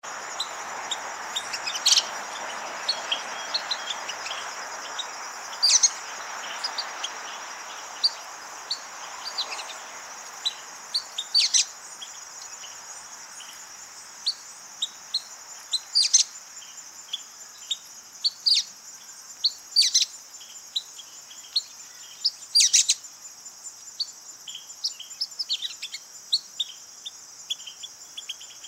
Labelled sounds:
Brown-headed Nuthatch (Sitta pusilla)
- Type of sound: call, song
- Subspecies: pusilla
- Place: Cove Park, Knoxville, Tenneessee, United States
- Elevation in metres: 240
- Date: 2012-10-17 11:30
- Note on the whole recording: Call from several birds foraging in pines. Some car noise from the road behind me